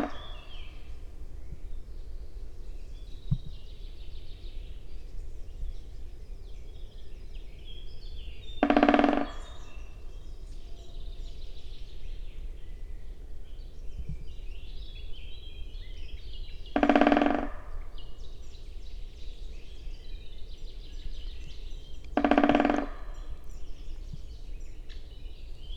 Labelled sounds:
Great Spotted Woodpecker (Dendrocopos major)